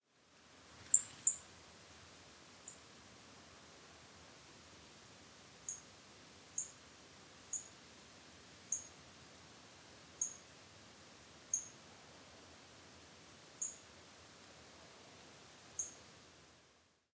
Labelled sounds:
Rustic Bunting (Emberiza rustica)
- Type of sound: call
- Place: Sönnerstgrundet, Umeå, Västerbottens län, Sweden
- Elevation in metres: 0
- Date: 2022-08-30 06:00